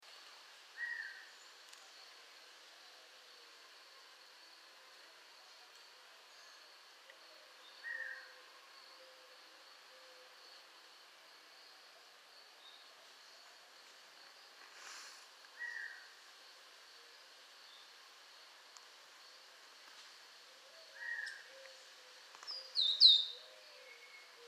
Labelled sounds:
Gambel's Quail (Callipepla gambelii)
- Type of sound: call
- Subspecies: gambelii
- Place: Zona de Restauración Laguna Grande, Baja California, Mexico
- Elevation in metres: 10
- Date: 2021-05-14 14:51